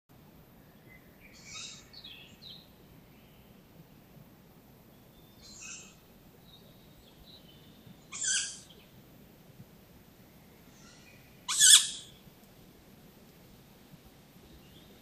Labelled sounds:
Tawny Owl (Strix aluco)
- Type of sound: call
- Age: juvenile
- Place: Dahme-Spreewald (near Heidesee), Brandenburg, Germany
- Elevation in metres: 40
- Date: 2019-05-23 04:15